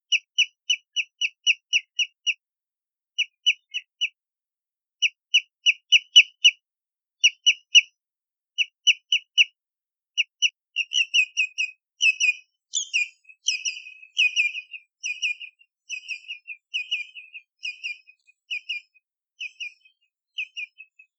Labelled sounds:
Common Greenshank (Tringa nebularia)
- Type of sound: alarm call, call
- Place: Umurbey Deltası, Lapseki, Çanakkale, Turkey
- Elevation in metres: 0
- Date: 2018-09-21 19:30